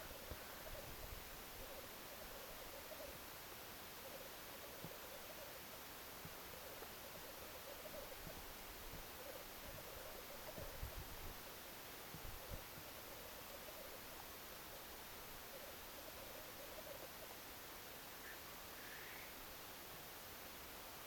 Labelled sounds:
Black Grouse (Lyrurus tetrix)
- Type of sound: call, song
- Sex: male
- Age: adult
- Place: Arrondissement de Grenoble (near Laval), Isere, Auvergne-Rhône-Alpes, France
- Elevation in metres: 2000
- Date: 2022-05-07 07:30